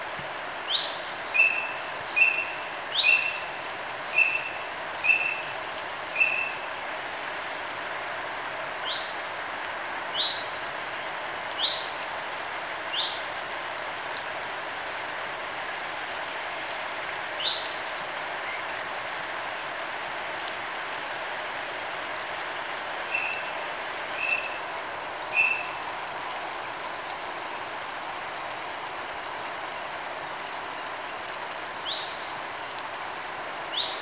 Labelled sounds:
Eurasian Teal (Anas crecca)
- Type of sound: call
- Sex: female
- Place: Frihetsli, Norway
- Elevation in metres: 500
- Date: 2012-05-19 07:45